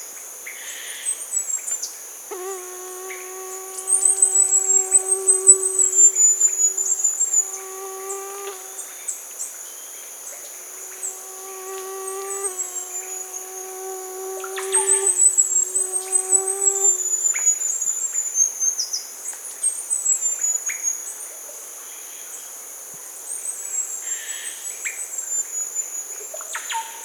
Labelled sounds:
Golden-eyed Flowerpiercer (Diglossa glauca)
- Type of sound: song